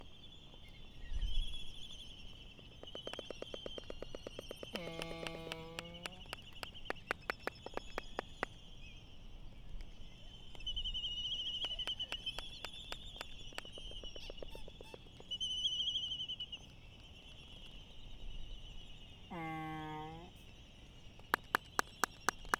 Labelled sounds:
Laysan Albatross (Phoebastria immutabilis)
- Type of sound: call, clappering bills
- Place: Sand Island, Midway Atoll, United States
- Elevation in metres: 10
- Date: 2012-03-16 19:20